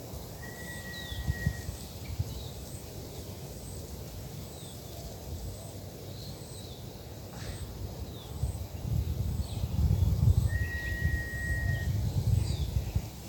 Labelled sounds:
Mangrove Robin (Peneothello pulverulenta)
- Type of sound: song
- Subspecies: alligator
- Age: adult
- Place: Nightcliff, Darwin Municipality, Northern Territory, Australia
- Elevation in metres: 10
- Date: 2021-10-24 14:52